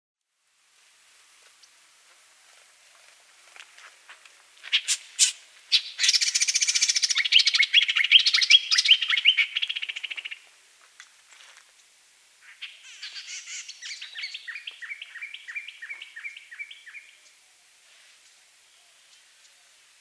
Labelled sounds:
Sclater's Wren (Campylorhynchus humilis)
- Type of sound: call, song
- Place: Totolapa, Oaxaca, Mexico
- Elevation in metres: 1100
- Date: 2017-02-14 08:30
- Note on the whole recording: Response to playback from at least four birds in open arid, deciduous tropical woodland with columnar cactus. Actively moving about from small trees to cluster of cacti